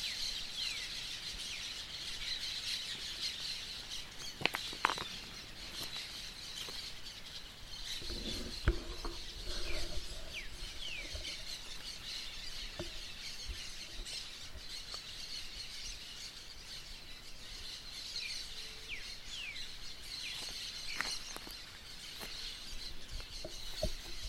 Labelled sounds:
Streaked Saltator (Saltator striatipectus)
- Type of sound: song